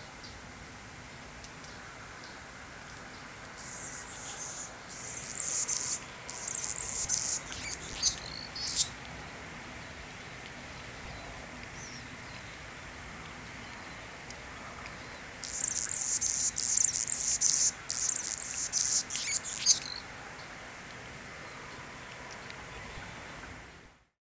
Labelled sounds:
Anna's Hummingbird (Calypte anna)
- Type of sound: song